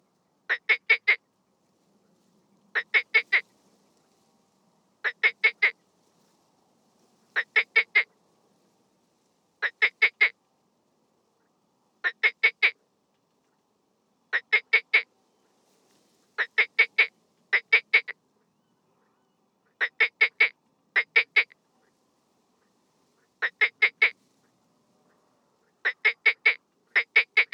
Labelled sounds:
Balkan frog (Pelophylax kurtmuelleri)
- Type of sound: advertisement call
- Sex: male
- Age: adult
- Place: Daviaud - Les Ores - Van002, France
- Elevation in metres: 0
- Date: 2023-04-18 16:53